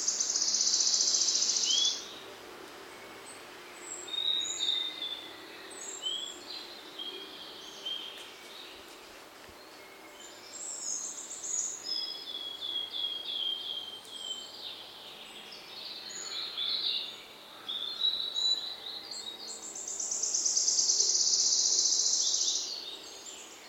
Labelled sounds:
Wood Warbler (Phylloscopus sibilatrix)